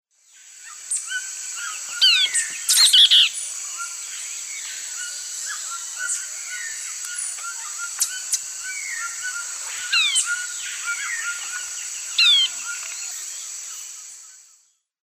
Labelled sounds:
Dusky-chested Flycatcher (Myiozetetes luteiventris)
- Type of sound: call
- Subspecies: luteiventris
- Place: Loreto: between Iquitos and mouth of Río Napo, Peru
- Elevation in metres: 100